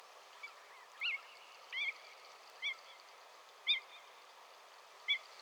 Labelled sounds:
Little Owl (Athene noctua)
- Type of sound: we-hoo
- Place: Villepreux, Yvelines, Île-de-France, France
- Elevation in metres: 80
- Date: 2020-03-17 05:30